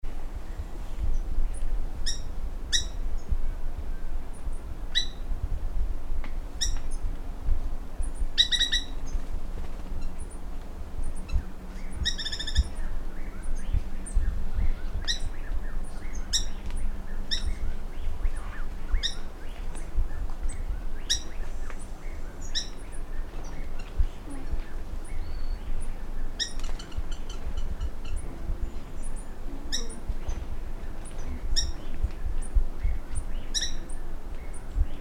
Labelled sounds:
Grass-green Tanager (Chlorornis riefferii)
- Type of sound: alarm call
- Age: adult
- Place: Podocarpus Cajanuma, Loja, Ecuador
- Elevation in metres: 2900
- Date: 2012-03-09 08:30